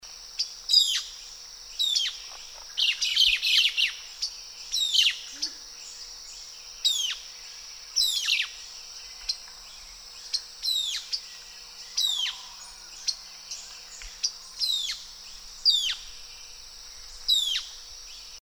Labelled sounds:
Social Flycatcher (Myiozetetes similis)
- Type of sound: call
- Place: Chan Chich lodge, Belize
- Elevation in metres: 140
- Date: 2019-03-05 06:00